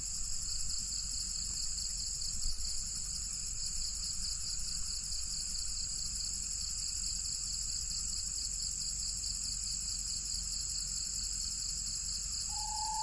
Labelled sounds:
Banggai Scops Owl (Otus mendeni)
- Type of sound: call